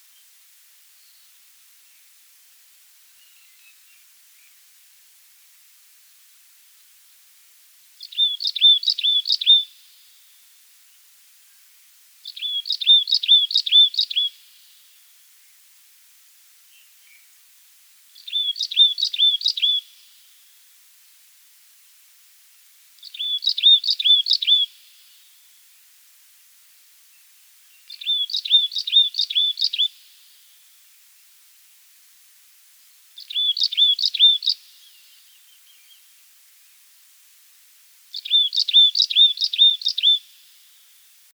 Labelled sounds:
Mexican Chickadee (Poecile sclateri)
- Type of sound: song